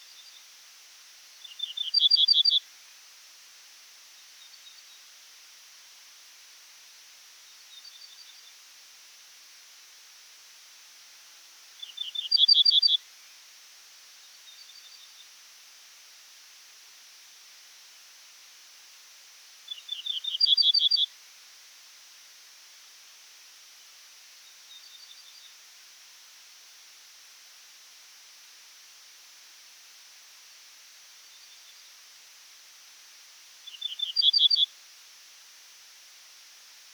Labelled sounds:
Ortolan Bunting (Emberiza hortulana)
- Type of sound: song